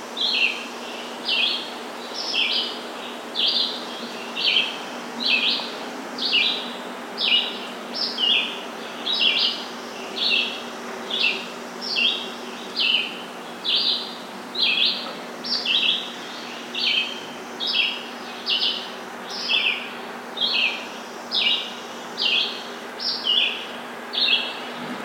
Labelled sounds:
Red-eyed Vireo (Vireo olivaceus)
- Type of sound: song